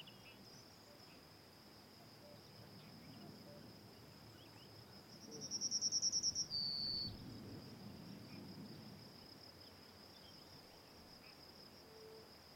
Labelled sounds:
Yellowhammer (Emberiza citrinella)
- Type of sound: song